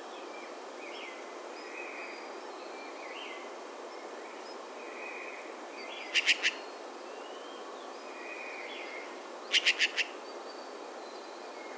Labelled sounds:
Eurasian Jay (Garrulus glandarius)
- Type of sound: call
- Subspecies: oatesi
- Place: Mishmi Hills nr Muyudia Pass, Arunachal Pradesh, India
- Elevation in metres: 2650
- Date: 2013-04-08 08:35
- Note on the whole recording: [Not 100% sure of the subspecies here but think it must be oatesi]